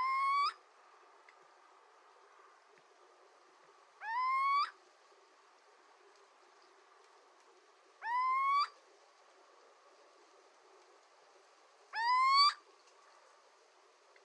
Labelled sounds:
Little Owl (Athene noctua)